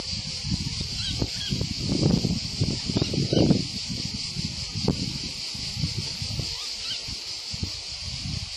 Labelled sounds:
Eleonora's Falcon (Falco eleonorae)
- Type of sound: call
- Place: Podšpilje, Općina Komiža, Splitsko-dalmatinska županija, Croatia
- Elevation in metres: 280
- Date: 2013-07-06 09:30